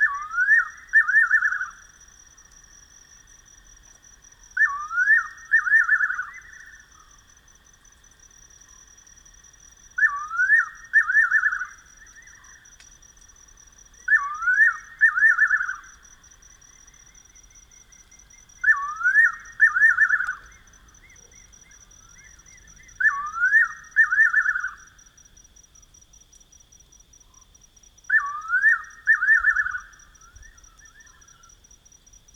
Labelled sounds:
Fiery-necked Nightjar (Caprimulgus pectoralis)
- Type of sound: song